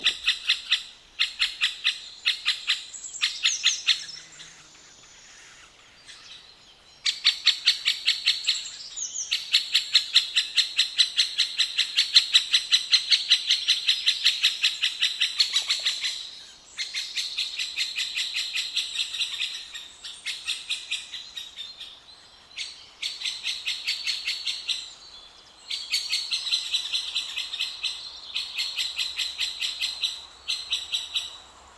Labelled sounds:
Middle Spotted Woodpecker (Dendrocoptes medius)
- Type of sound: call
- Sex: female, male
- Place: Vouillé, Vienne, Nouvelle-Aquitaine, France
- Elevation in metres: 140
- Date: 2017-05-21 10:30